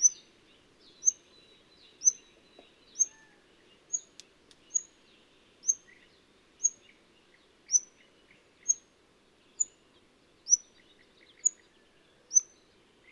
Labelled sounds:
Blue-throated Mountaingem (Lampornis clemenciae)